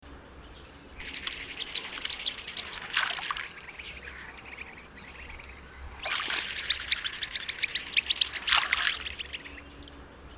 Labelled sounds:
African Pygmy Goose (Nettapus auritus)
- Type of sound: call
- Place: Lake Awassa, Ethiopia
- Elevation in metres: 1700
- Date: 2015-01-09 06:30
- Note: calls from a pair of birds flushing from emergent vegetation at the edge of a large lake